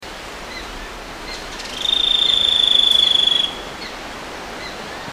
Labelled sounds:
Chestnut-winged Foliage-gleaner (Dendroma erythroptera)
- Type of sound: song
- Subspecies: erythropterum
- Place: Manu Wildlife Center, Peru
- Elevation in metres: 250